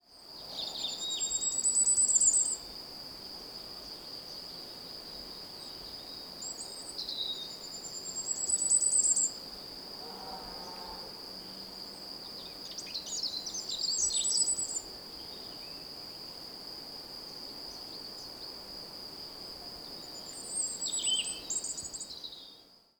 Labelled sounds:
Common Firecrest (Regulus ignicapilla)
- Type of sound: song
- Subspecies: ignicapilla
- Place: Termes, Lozère, Languedoc-Roussillon Midi-Pyrénées, France
- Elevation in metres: 1200
- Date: 2016-06-05 17:20
- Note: Same bird as XC333104